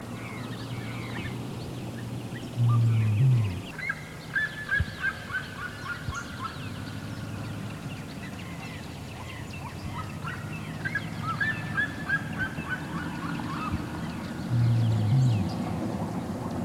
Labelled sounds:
Greater Rhea (Rhea americana)
- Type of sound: call
- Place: Chapada dos Guimaraes, Mato Grosso, Brazil
- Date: 2005-07-20 07:15
- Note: ID certainty 95%. (Archiv. tape 371 side B track 33 seq. A)